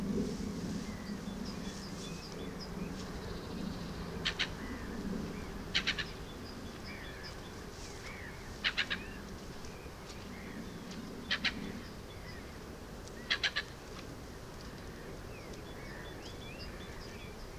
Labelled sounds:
Black-headed Gull (Chroicocephalus ridibundus)
- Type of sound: call
- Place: Tacumshin Lake (East End), County Wexford, Ireland
- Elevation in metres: 0
- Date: 2024-03-15 18:30